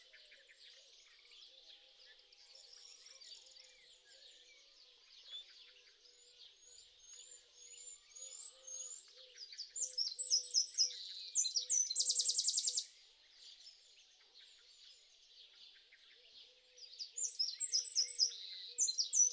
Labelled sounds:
Common Blackbird (Turdus merula)